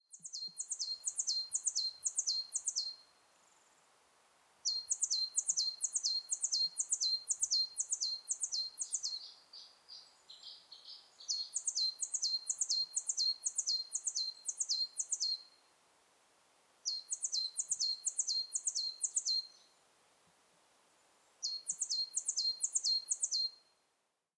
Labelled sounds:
African Blue Tit (Cyanistes teneriffae)
- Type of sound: song
- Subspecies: hedwigae
- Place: Comarca Norte (near Agaete), Las Palmas, Canarias, Spain
- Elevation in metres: 1300
- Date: 2016-04-15 16:30
- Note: ZOOM H2n ; High Pass Filter 2000Hz 6db